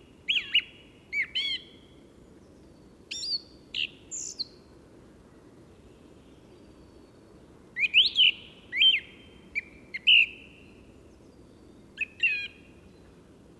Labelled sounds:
Song Thrush (Turdus philomelos)
- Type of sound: song